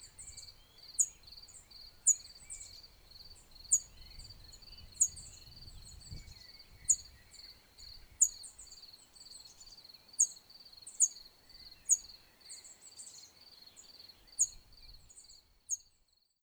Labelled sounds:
Cirl Bunting (Emberiza cirlus)
- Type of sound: begging call